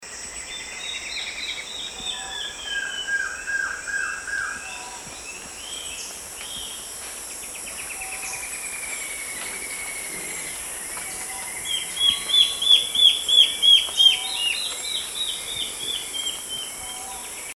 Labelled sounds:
Black-faced Antbird (Myrmoborus myotherinus)
- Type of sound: song
- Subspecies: myotherinus
- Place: Rio Chandless - Parque Estadual Chandless, Manoel Urbano - Acre, Brazil
- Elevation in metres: 180
- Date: 2019-05-07 07:00